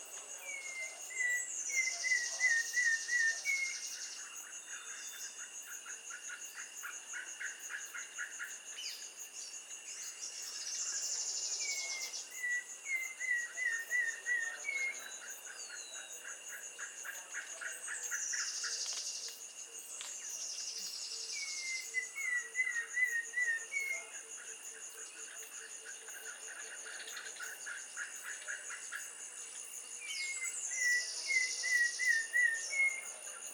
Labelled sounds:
Kemp's Longbill (Macrosphenus kempi)
- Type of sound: song
- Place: Abrafo Forest, Ghana
- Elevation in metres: 170
- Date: 2023-01-01 07:00